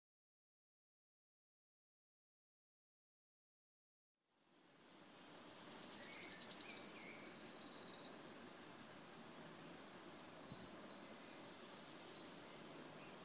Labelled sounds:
Wood Warbler (Phylloscopus sibilatrix)
- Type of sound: song
- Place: PP Březinka, Náchod District, Hradec Králové Region, Czech Republic
- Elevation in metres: 460
- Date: 2016-06-05 08:00